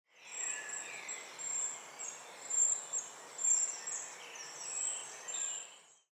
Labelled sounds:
Eurasian Treecreeper (Certhia familiaris)
- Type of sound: call
- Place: Ireland, Kingscourt, County Cavan
- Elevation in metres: 60
- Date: 2021-05-10 10:00